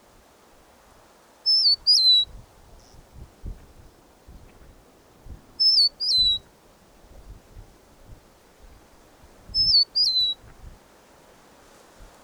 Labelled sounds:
Rufous-naped Lark (Mirafra africana)
- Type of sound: call